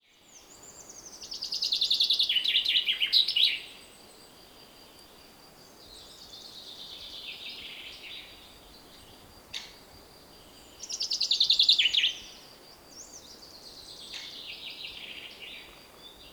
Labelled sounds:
Common Chaffinch (Fringilla coelebs)
- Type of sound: song
- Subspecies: coelebs
- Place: Termes, Lozère, Languedoc-Roussillon Midi-Pyrénées, France
- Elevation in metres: 1100
- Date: 2016-06-26 17:15
- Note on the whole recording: Same bird as XC333270, XC333271 and XC333272